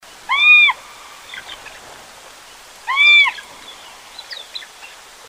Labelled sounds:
Thick-billed Miner (Geositta crassirostris)
- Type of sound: call
- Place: Lomas de Lachay, Lima, Peru
- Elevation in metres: 550
- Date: 2011-01-16